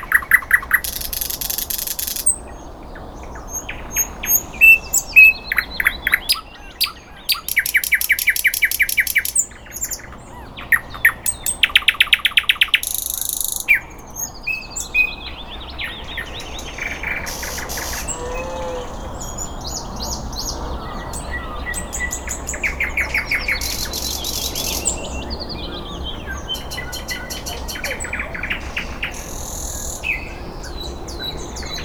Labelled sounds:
Thrush Nightingale (Luscinia luscinia)
- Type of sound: song